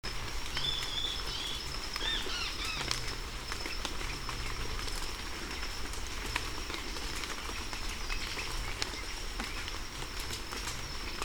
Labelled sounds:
Alagoas Antwren (Myrmotherula snowi)
- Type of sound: call
- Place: Estação Ecológica de Murici, Alagoas, Brazil
- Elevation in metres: 110
- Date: 2001-11-11 10:03
- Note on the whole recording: humid forest - one male present and one or two females - the first vocalization is certainly by Myrmotherula snowi - others may be